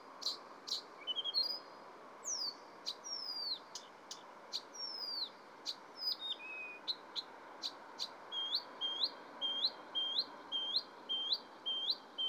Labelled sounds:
Blyth's Reed Warbler (Acrocephalus dumetorum)
- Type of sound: song